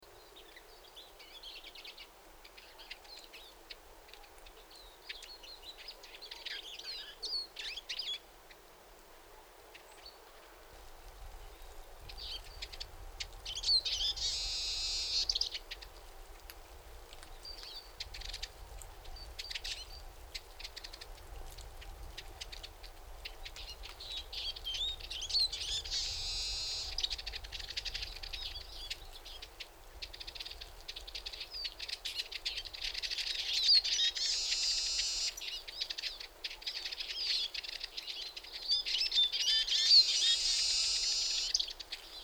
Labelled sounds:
Eurasian Siskin (Spinus spinus)
- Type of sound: call, flight call, song
- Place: Gmina Lipowiec Kościelny, mławski, mazowieckie, Poland
- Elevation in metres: 150
- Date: 2017-02-13 09:00
- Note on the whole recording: Feeding flock